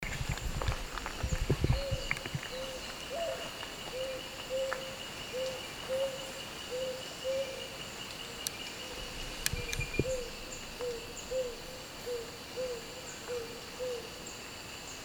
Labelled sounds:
Narina Trogon (Apaloderma narina)
- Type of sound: call
- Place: Bobiri Butterfly Reserve, Ghana
- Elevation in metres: 240
- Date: 2015-12-09 08:00